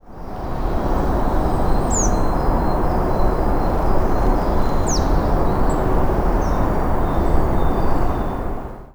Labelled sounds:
Coal Tit (Periparus ater)
- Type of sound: flight call
- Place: Gemeinde Schlins (near Schlins), Feldkirch District, Vorarlberg, Austria
- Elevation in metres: 550
- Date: 2023-01-11 10:00